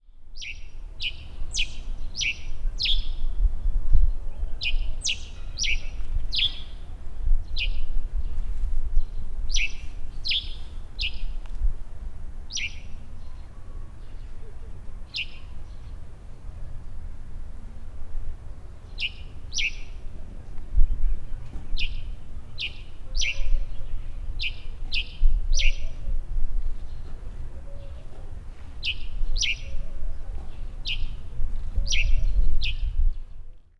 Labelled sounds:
Northern Grey-headed Sparrow (Passer griseus)
- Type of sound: call
- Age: adult
- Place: Ejisu, Ejisu-Juaben, Ashanti Region, Ghana
- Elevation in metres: 280
- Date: 2023-08-13 14:30
- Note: Bird calling brightly and persistently from telegraph wires. Location approximate